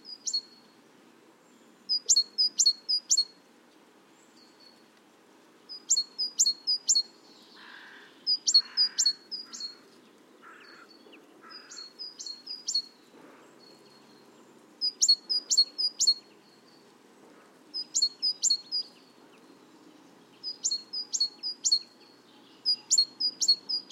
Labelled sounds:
Great Tit (Parus major)
- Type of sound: song